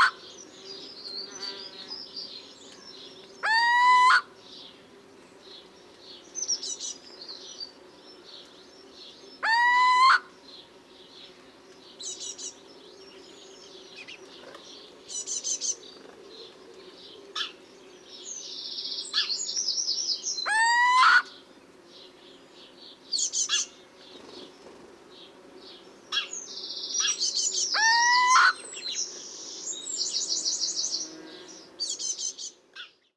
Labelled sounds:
Little Owl (Athene noctua)
- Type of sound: song